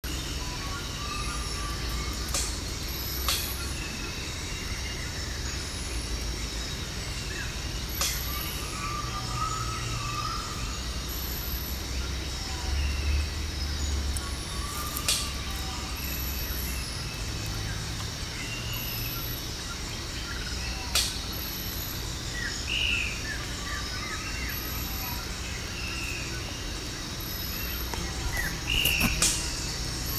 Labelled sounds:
Rufous-vented Ground Cuckoo (Neomorphus geoffroyi)
- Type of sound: bill-snapping
- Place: Centro de Investigación y Conservación de Río Los Amigos (CICRA), Peru
- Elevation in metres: 260
- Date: 2018-08-01 06:30